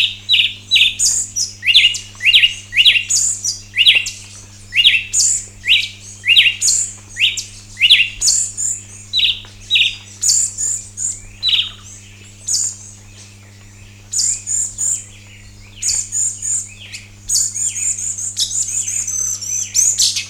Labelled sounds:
Ochre-breasted Tanager (Chlorothraupis stolzmanni)
- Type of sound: song